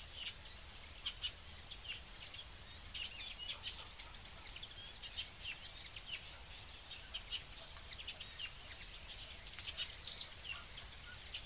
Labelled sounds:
Common Linnet (Linaria cannabina)